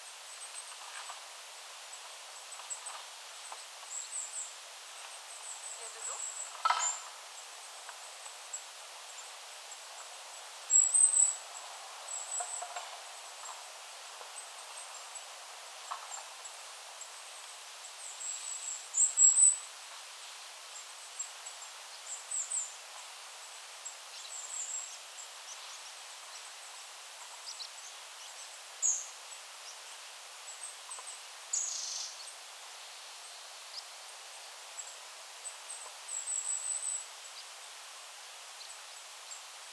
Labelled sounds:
Goldcrest (Regulus regulus)